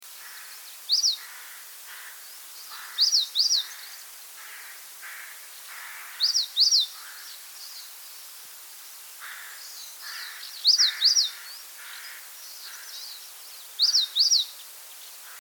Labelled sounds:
Hume's Leaf Warbler (Phylloscopus humei)
- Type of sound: call
- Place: Below Bolshoye Almatinskoye Ozero, Ile Alatau State National Park, Kazakhstan
- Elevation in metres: 2440
- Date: 2008-07-08 11:00